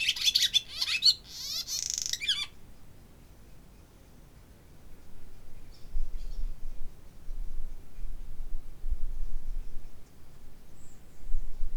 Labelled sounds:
Barn Swallow (Hirundo rustica)
- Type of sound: call